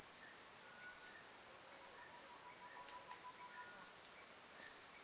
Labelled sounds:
Blue-headed Crested Flycatcher (Trochocercus nitens)
- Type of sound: call, song
- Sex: male
- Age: adult
- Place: Lobeke National park, Petite Savana, platform, Cameroon
- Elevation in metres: 420
- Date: 2019-03-14 09:30
- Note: Heard on forest interior from understory surely